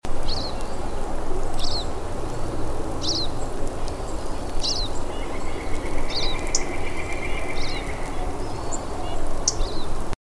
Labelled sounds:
Pine Siskin (Spinus pinus)
- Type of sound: flight call
- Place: Rocky Point Bird Observatory, Metchosin, Vancouver Island, BC, Canada
- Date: 2012-09-08 09:35